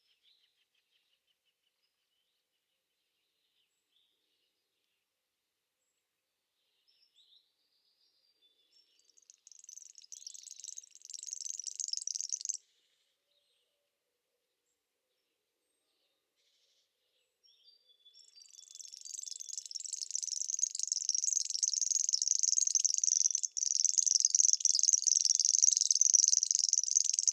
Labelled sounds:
Common Grasshopper Warbler (Locustella naevia)